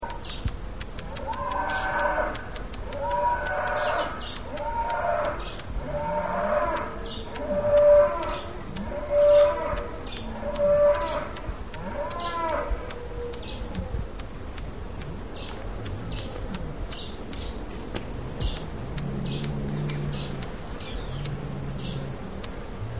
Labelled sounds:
Blue-tailed Emerald (Chlorostilbon mellisugus)
- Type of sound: call, , (alarm?) calls on perch
- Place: Along road down to the Río Khatu; near Inquisivi, La Paz, Bolivia
- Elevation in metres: 2050
- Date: 1994-01-28 11:00